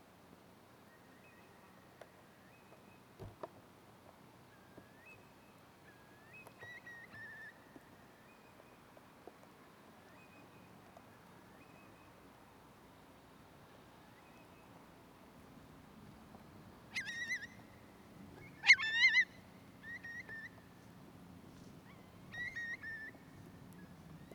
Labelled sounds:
Eurasian Curlew (Numenius arquata)